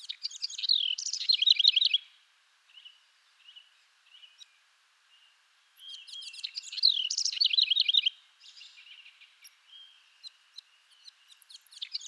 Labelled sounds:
House Wren (Troglodytes aedon)